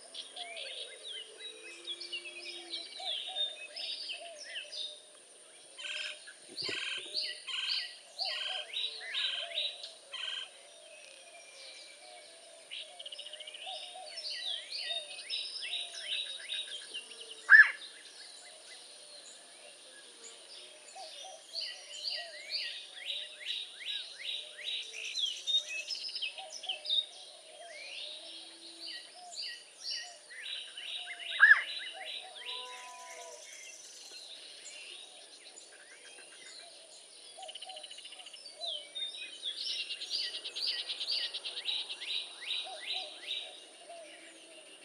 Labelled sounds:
Elegant Quail (Callipepla douglasii)